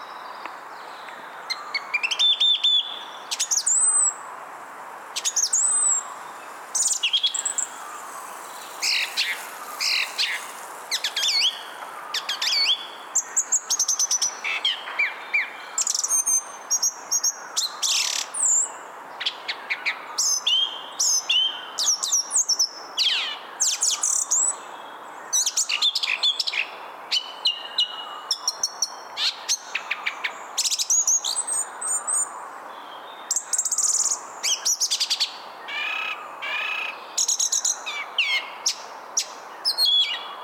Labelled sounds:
Song Thrush (Turdus philomelos)
- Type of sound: song